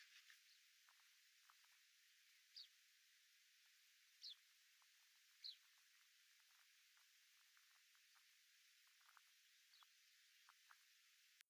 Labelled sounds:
Richard's Pipit (Anthus richardi)
- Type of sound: call
- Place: Labruguière, Tarn, Occitanie, France
- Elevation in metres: 220
- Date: 2020-02-20 16:10